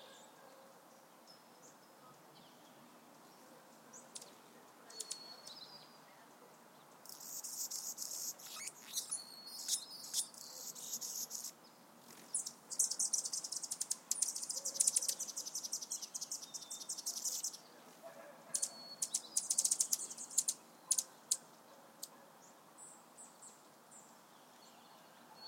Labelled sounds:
Anna's Hummingbird (Calypte anna)